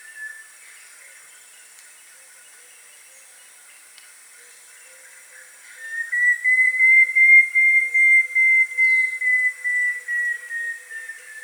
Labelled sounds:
Chocolate-backed Kingfisher (Halcyon badia)
- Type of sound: song